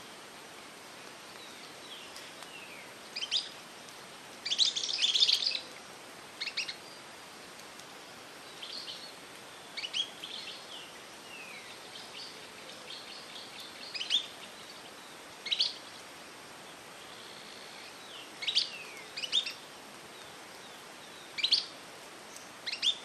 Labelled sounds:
Tawny-crowned Pygmy Tyrant (Euscarthmus meloryphus)